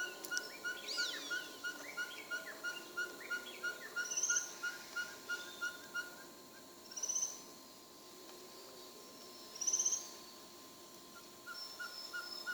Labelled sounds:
Ferruginous Pygmy Owl (Glaucidium brasilianum)
- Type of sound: call